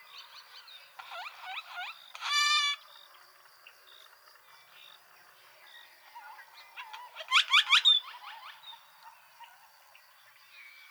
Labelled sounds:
Great-tailed Grackle (Quiscalus mexicanus)
- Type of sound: song